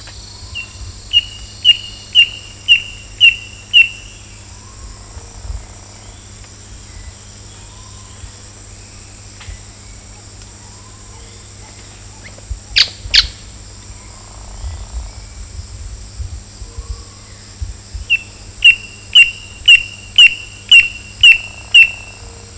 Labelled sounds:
Bamboo Antshrike (Cymbilaimus sanctaemariae)
- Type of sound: call
- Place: Cocha Cashu Biological Station, Manu National Park, Peru
- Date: 2001-09-21
- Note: series of calls; slightly distorted. Habitat: Evergreen lowland forest, Flood plain forest. Ref: CC10A163